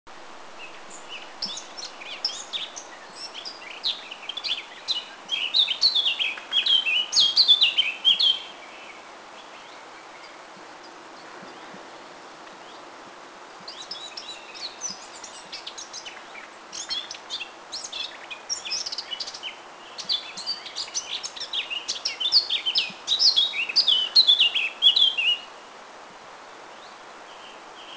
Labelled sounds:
Eurasian Blackcap (Sylvia atricapilla)
- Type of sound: song
- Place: Viersel, Antwerp, Flanders, Belgium
- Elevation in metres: 10
- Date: 2010-05-15 08:00